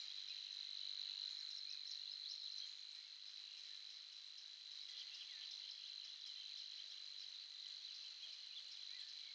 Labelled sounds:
Savi's Warbler (Locustella luscinioides)
- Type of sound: song
- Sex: male
- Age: adult
- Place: Fontainebrux, Jura, Bourgogne-Franche-Comté, France
- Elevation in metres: 200
- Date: 2022-04-26 08:00